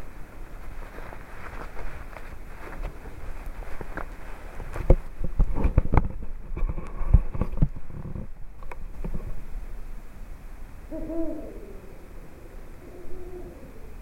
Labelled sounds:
Lesser Horned Owl (Bubo magellanicus)
- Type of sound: song